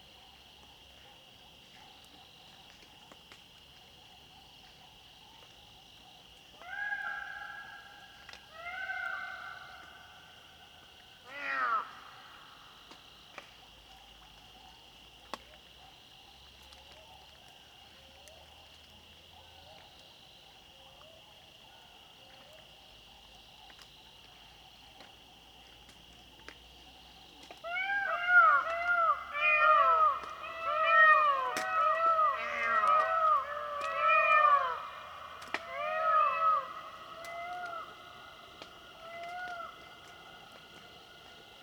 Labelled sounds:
Indian Peafowl (Pavo cristatus)
- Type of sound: song